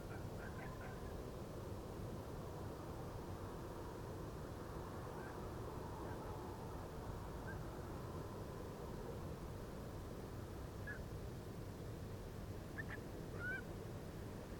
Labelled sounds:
Eurasian Curlew (Numenius arquata)